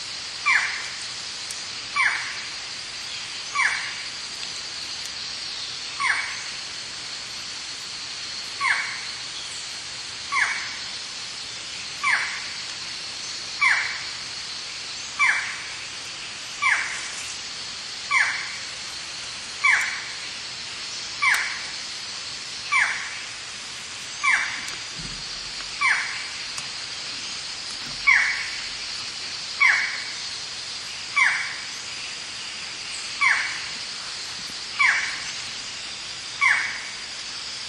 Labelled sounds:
Barred Forest Falcon (Micrastur ruficollis)
- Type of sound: call